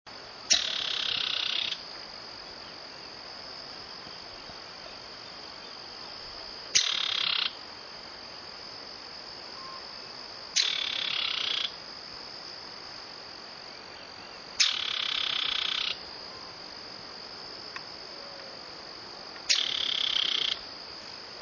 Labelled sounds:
Rufous-capped Spinetail (Synallaxis ruficapilla)
- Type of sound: call
- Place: Lajeado Alto, Parque Nacional da Serra do Itajaí, Guabiruba/Blumenau, Santa Catarina, Brazil
- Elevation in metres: 750
- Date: 2013-08-31 14:30